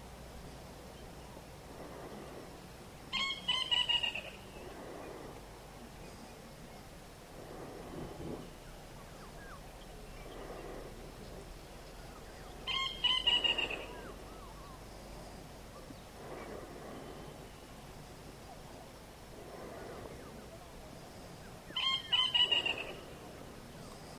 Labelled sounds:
White-throated Francolin (Campocolinus albogularis)
- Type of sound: call